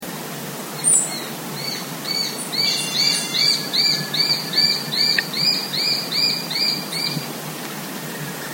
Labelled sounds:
Bar-bellied Woodpecker (Veniliornis nigriceps)
- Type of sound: call, song
- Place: Old rd Cochabamba - V. Tunari, Camp 2; Carrasco NP, Cochabamba, Bolivia
- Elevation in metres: 2000
- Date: 1996-08-07 7:38